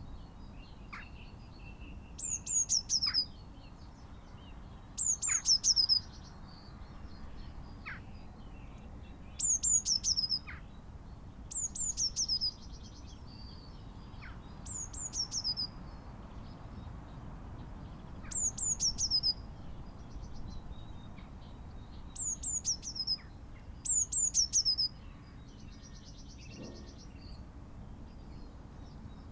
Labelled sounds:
Eurasian Blue Tit (Cyanistes caeruleus)
- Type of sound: call